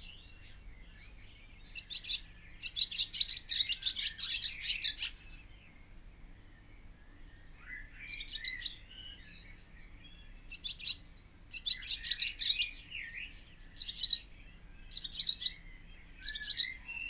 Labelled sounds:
Barn Swallow (Hirundo rustica)
- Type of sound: song